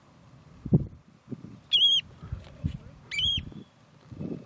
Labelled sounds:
American Golden Plover (Pluvialis dominica)
- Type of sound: call
- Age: juvenile
- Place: Pleubian, Côtes-d'Armor, Bretagne, France
- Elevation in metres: 0
- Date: 2021-10-08 13:30
- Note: These calls are recorded by Michel Mear when the bird flies away